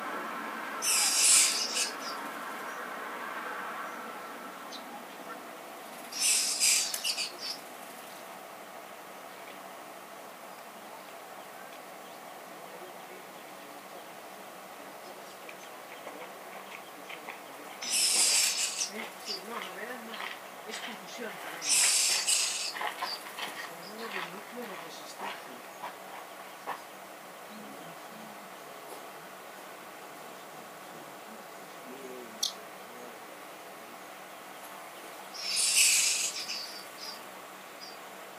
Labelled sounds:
Eurasian Crag Martin (Ptyonoprogne rupestris)
- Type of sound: begging call
- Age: juvenile
- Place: La Jacetania (near Zuriza), Huesca, Aragón, Spain
- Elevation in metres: 1200
- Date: 2020-08-25 20:30
- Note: Juveniles on nest High-pass 1000hz Noise-reduction -5db Normalized -6db